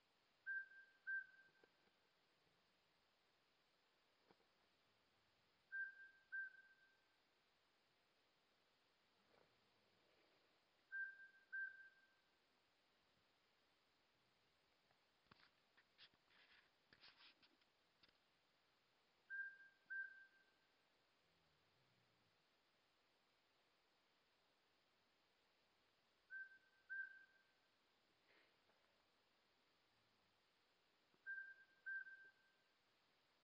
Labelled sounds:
Mountain Scops Owl (Otus spilocephalus)
- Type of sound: call